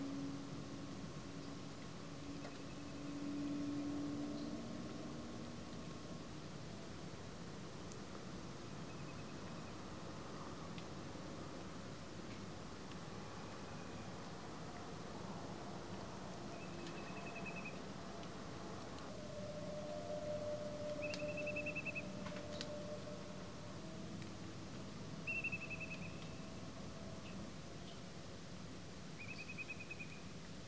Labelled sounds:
Eurasian Whimbrel (Numenius phaeopus)
- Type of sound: aberrant, nocturnal flight call
- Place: Hachmühlen, Niedersachsen, Germany
- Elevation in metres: 110
- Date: 2021-08-02 03:01
- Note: aberrant Whimbrel with up to 15 notes per call! (8 calls (7 in this recording) with 8-15 notes (mean 10,625). The duration between the calls was shortened